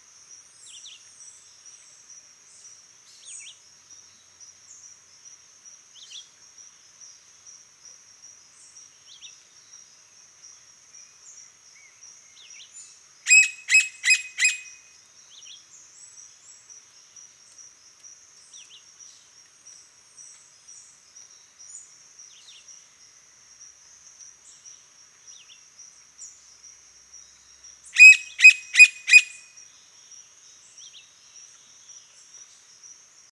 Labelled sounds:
Blond-crested Woodpecker (Celeus flavescens)
- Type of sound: song